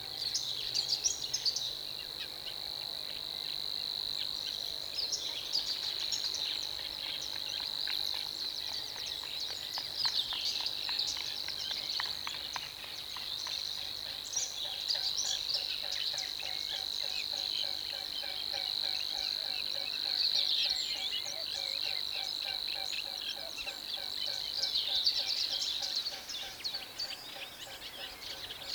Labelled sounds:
Savi's Warbler (Locustella luscinioides)
- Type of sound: song